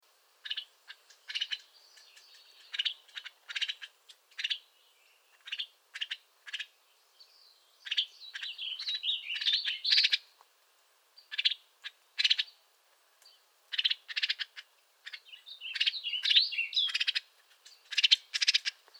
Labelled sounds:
Western Tanager (Piranga ludoviciana)
- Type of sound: alarm call
- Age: adult
- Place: Ash Creek Trail, Pinaleños, Graham Co., AZ, United States
- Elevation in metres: 2800
- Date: 2020-06-11 11:21
- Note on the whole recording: several birds agitated about something I could not figure out (roosting owl??); gusty breezes in the aspens